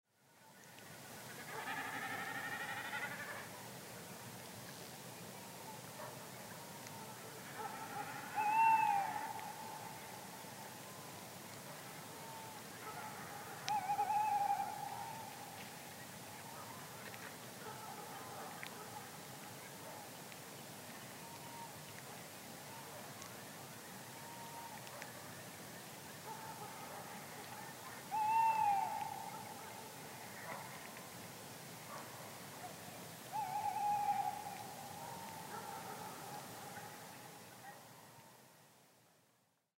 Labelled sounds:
Common Snipe (Gallinago gallinago)
- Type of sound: song
- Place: Lümanda vald, Saaremaa, Estonia
- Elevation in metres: 0
- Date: 2017-04-27 22:31